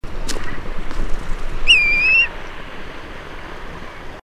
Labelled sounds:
Grey Plover (Pluvialis squatarola)
- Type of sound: flight call
- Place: Nowy Dwór Gdański County, Pomeranian Voivodeship, Poland
- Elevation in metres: 0
- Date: 2014-10-04 16:40